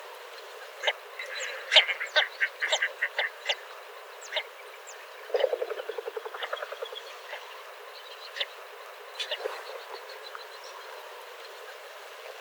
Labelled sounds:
Northern Shoveler (Spatula clypeata)
- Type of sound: call, flight call
- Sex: female, male
- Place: Castiglione della Pescaia, Provincia di Grosseto, Toscana, Italy
- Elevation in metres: 0
- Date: 2016-03-11 17:00